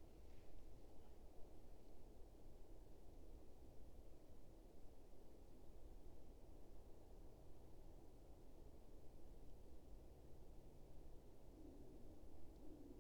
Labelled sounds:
Great Grey Owl (Strix nebulosa)
- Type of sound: song